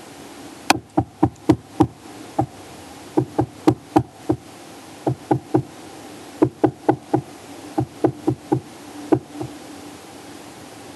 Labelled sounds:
Black Woodpecker (Dryocopus martius)
- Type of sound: drumming